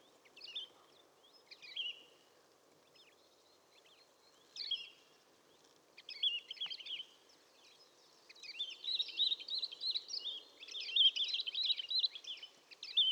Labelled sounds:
Woodlark (Lullula arborea)